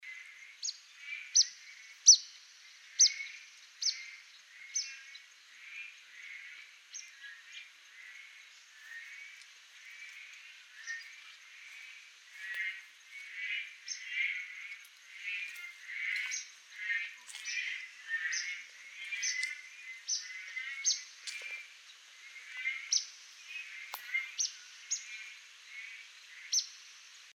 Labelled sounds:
Yellow-bellied Flycatcher (Empidonax flaviventris)
- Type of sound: call
- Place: Campamento El Triunfo, Chiapas, Mexico
- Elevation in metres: 1900
- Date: 2015-03-23 18:37
- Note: same individual presumably as recorded in the same area this morning; at clearing edge, doing evening calling; wintering bird